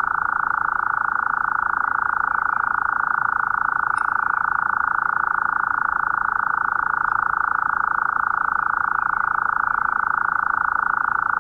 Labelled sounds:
Rufous-cheeked Nightjar (Caprimulgus rufigena)
- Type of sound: song